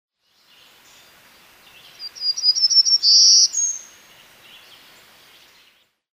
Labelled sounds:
Golden-cheeked Warbler (Setophaga chrysoparia)
- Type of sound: song
- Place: Lost Maples State Natural Area, Texas, United States
- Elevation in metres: 700
- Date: 2015-05-07 08:04